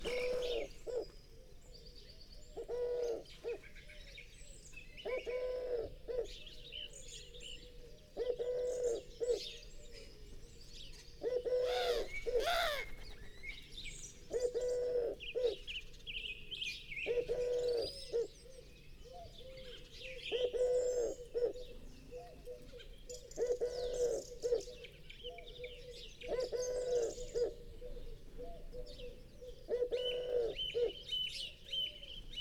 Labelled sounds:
Eurasian Collared Dove (Streptopelia decaocto)
- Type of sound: call, flight call
- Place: Ryedale District (near Helperthorpe), North Yorkshire, England, United Kingdom
- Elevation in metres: 80
- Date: 2017-03-04 07:10
- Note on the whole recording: Collared dove call ... not filtered ... parabolic ... background noise ... bird on nest